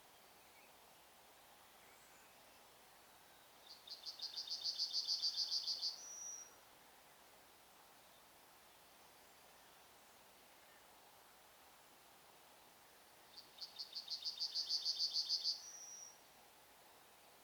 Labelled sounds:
Yellowhammer (Emberiza citrinella)
- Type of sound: song